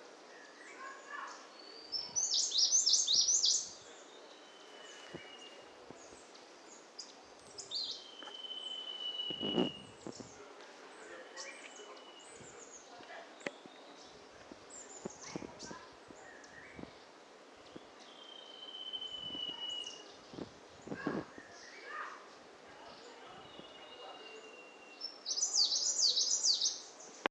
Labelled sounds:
Davison's Leaf Warbler (Phylloscopus intensior)
- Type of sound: song